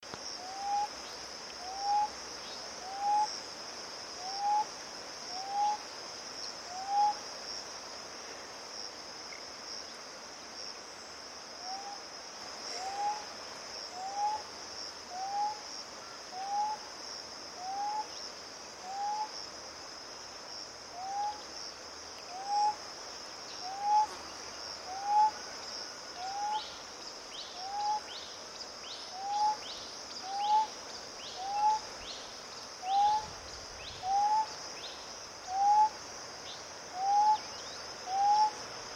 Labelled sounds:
Red-chested Flufftail (Sarothrura rufa)
- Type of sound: song
- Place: UNEP Nature Trail In Gigiri UN Complex, Nairobi, Kenya
- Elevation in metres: 1700
- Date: 2014-11-03 17:00
- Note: In Papyrus swamp next to forest within UNEP nature trail. Habitats outside urban gardens